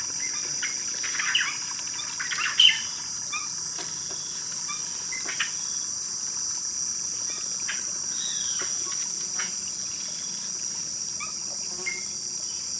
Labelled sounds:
Velvet-fronted Grackle (Lampropsar tanagrinus)
- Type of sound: call, subsong
- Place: San Lorenzo, Loreto, Peru
- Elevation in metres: 160
- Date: 2022-11-06 17:00